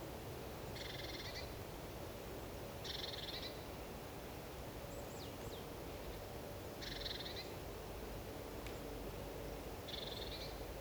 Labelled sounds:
Great Tit (Parus major)
- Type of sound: call